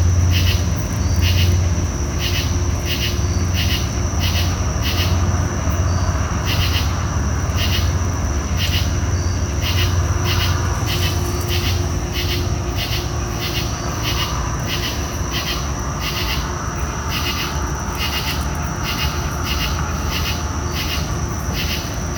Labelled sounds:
Pterophylla camellifolia
- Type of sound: calling song